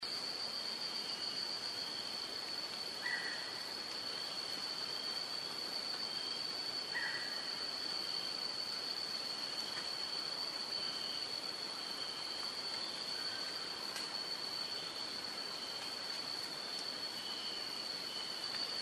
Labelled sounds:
Barred Forest Falcon (Micrastur ruficollis)
- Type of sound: song
- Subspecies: zonothorax
- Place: Bosque Protector Colonso, Tena, Napo, Ecuador
- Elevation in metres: 1350
- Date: 2011-12-10 16:00